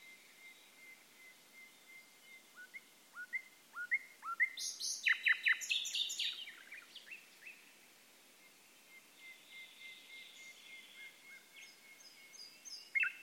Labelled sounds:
Common Nightingale (Luscinia megarhynchos)
- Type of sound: song